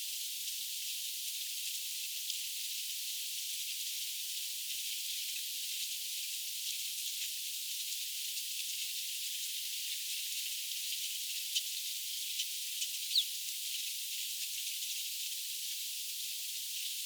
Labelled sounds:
Black Siskin (Spinus atratus)